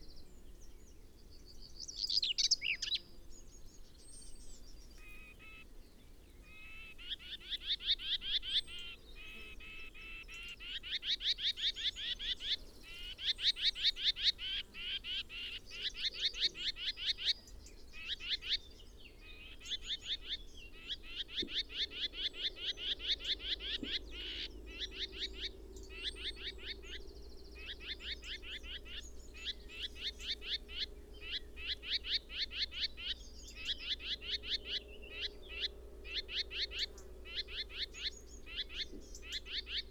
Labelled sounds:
Common Whitethroat (Curruca communis)